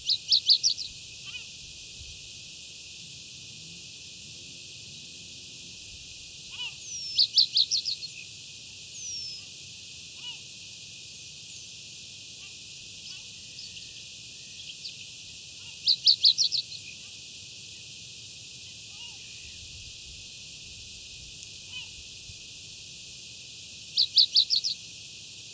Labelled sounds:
Common Reed Bunting (Emberiza schoeniclus)
- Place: Observatoire Ornithologique du Grand Castelou (near Narbonne), Aude, Occitanie, France
- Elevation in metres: 0
- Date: 2021-02-14 10:00
- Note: Les fréquences basses (3500 Hz) ont été gommées Enregistré dans une roselière